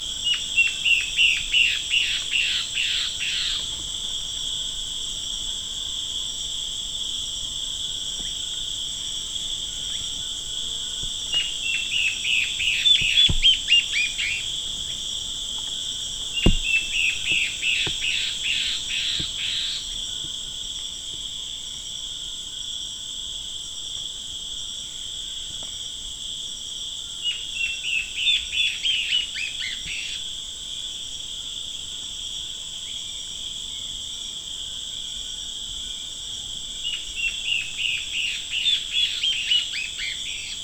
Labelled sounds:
Peruvian Warbling Antbird (Hypocnemis peruviana)
- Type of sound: song
- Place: Brazil
- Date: 2009-04-13
- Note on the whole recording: track T2049